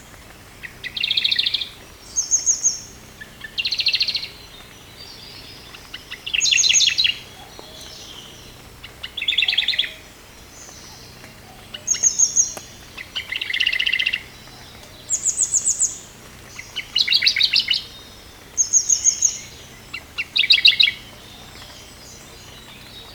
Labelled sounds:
Radde's Warbler (Phylloscopus schwarzi)